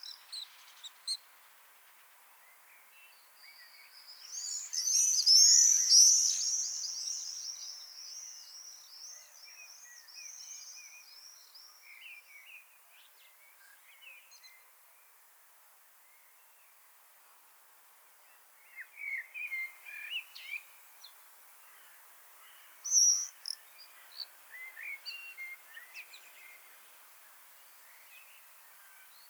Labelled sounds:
Common Swift (Apus apus)
- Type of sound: flight call